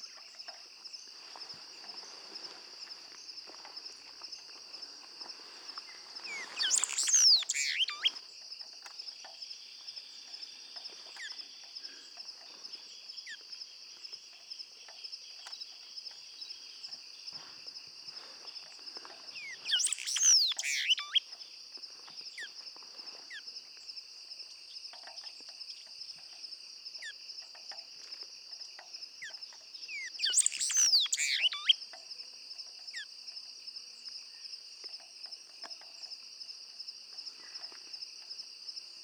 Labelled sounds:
Bar-winged Weaver (Ploceus angolensis)
- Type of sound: song